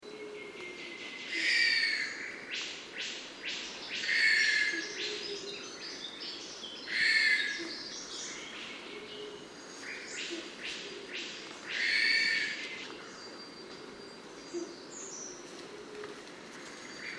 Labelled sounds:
Cinnamon-browed Melidectes (Melidectes ochromelas)
- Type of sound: call
- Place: Arfak Mountains, Vogelkop, Papua, Indonesia
- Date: 2009-08-01